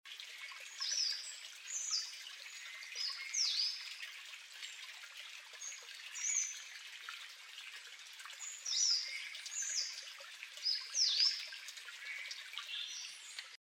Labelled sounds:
White-naped Brushfinch (Atlapetes albinucha)
- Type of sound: song
- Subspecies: griseipectus
- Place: Campamento El Triunfo, Chiapas, Mexico
- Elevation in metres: 1900
- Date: 2015-03-24 06:42
- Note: recorded along the stream on the Palo Gordo trail; ID help later from Amy McAndrews and Jorge Montejo